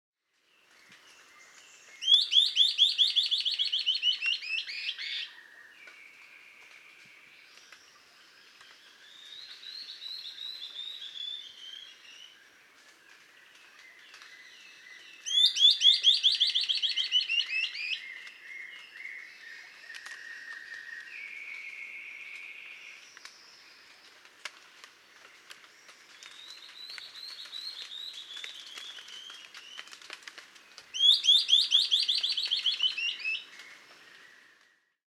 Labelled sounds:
Bicolored Antbird (Gymnopithys bicolor)
- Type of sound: song
- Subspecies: bicolor
- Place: Cerro Azul area, Panama
- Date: 2015-02-23 8:00